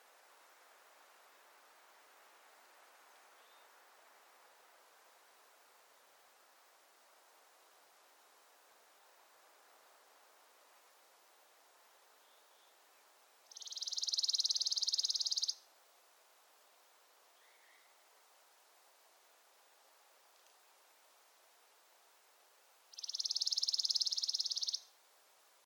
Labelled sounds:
Chipping Sparrow (Spizella passerina)
- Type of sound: song